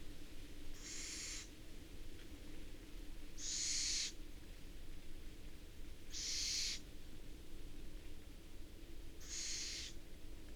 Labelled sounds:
Little Owl (Athene noctua)